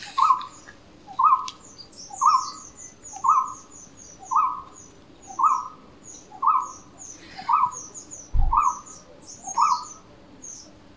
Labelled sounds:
Golden-throated Barbet (Psilopogon franklinii)
- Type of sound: call
- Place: Doi Inthanon National Park, Summit, Thailand
- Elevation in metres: 2500
- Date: 2021-02-10 13:00